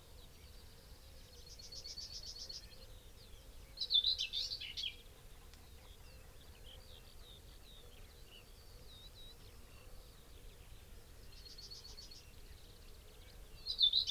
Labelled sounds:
Common Whitethroat (Curruca communis)